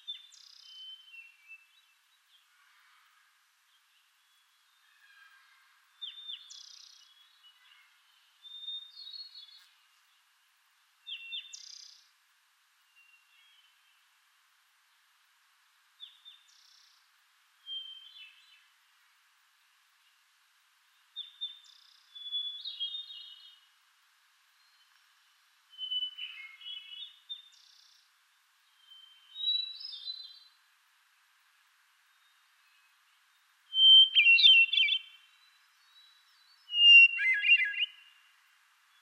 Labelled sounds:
Hermit Thrush (Catharus guttatus)